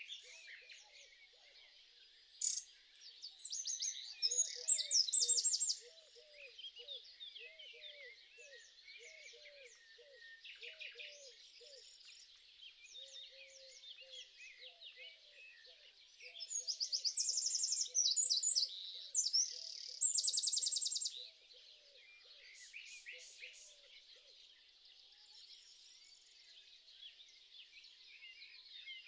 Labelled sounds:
Common Blackbird (Turdus merula)